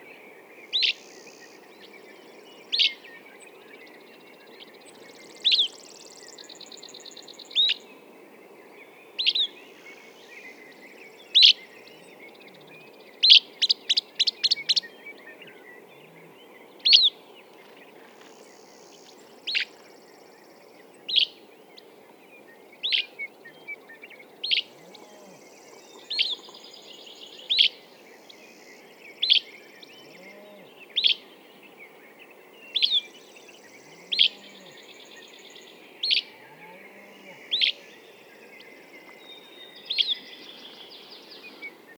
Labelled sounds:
American Grey Flycatcher (Empidonax wrightii)